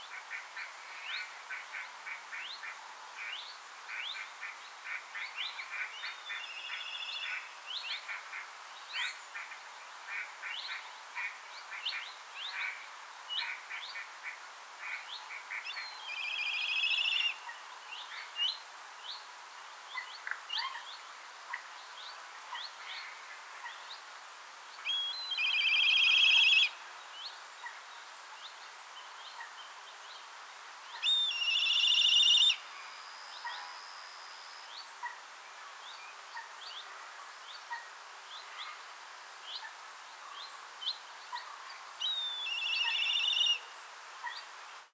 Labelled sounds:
Black Kite (Milvus migrans)
- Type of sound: call